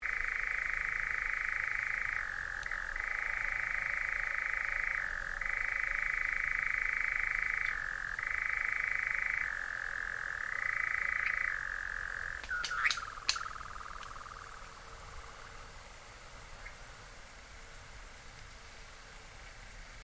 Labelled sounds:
European Nightjar (Caprimulgus europaeus)
- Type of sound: call, song
- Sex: male, uncertain
- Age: adult
- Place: Saint Savinien, Charente-Maritime, Nouvelle-Aquitaine, France
- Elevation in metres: 20
- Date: 2020-07-11 22:30
- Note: Mal chanteur sur un piquet . Parade ensuite ( claquements d'ailes audibles) à l'arrivée d'un autre adulte de sexe indéterminé qui pousse des cris